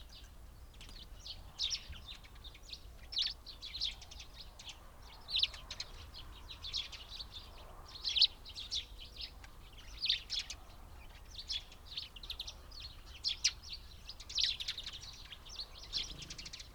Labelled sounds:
Eurasian Tree Sparrow (Passer montanus)
- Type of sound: call